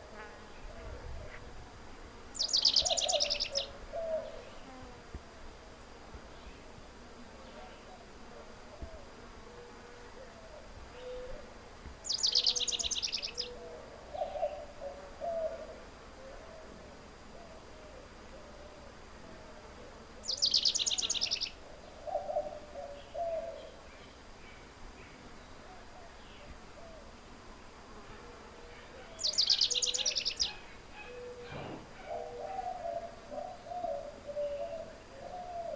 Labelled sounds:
Rufous-crowned Sparrow (Aimophila ruficeps)
- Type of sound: song